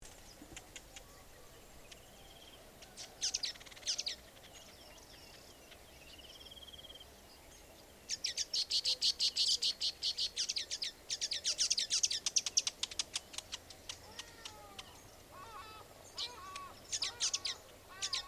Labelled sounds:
Golden-backed Weaver (Ploceus jacksoni)
- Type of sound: song
- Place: Makoko Language School, near Musoma, Tanzania
- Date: 2007-04-15